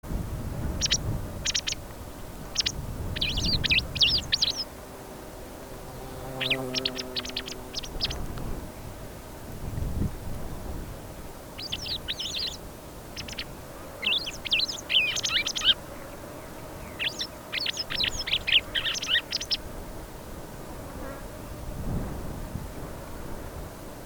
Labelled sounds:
White Wagtail (Motacilla alba)
- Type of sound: call, song
- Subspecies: lugens
- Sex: male
- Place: Khasanskiy rayon, Primorskiy kray, Russian Federation
- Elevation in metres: 130
- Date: 2015-05-07 06:30